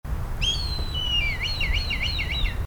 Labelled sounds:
Red Kite (Milvus milvus)
- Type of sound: call
- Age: adult
- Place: Lörrach (near Weil am Rhein), Freiburg, Baden-Württemberg, Germany
- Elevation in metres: 320
- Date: 2022-10-30 14:42
- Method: in the hand
- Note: habitat vineyard